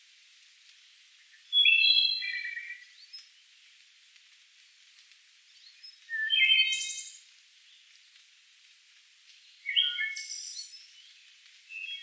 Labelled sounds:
Wood Thrush (Hylocichla mustelina)
- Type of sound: song
- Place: Cumberland, Cumberland County, Maine, United States
- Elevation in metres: 100
- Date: 2016-06-07 07:30